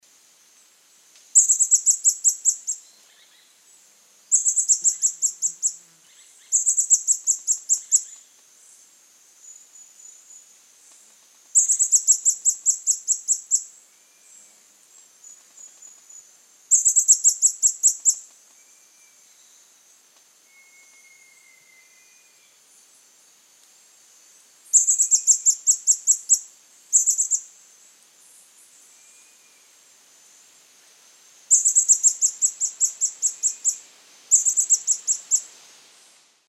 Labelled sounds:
White-chinned Sapphire (Chlorestes cyanus)
- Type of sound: song
- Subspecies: cyanus
- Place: Reserva Natural da Vale - Linhares, Espirito Santo, Brazil
- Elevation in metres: 40
- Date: 2001-01-14 17:59
- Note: Lowland humid forest. Bird perched on bare twig overhanging track, 4-5m up